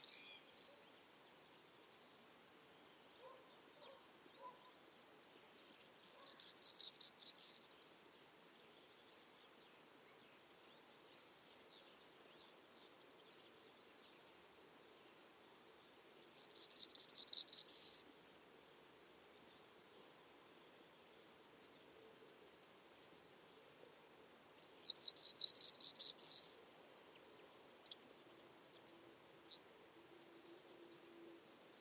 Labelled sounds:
Yellowhammer (Emberiza citrinella)
- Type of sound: song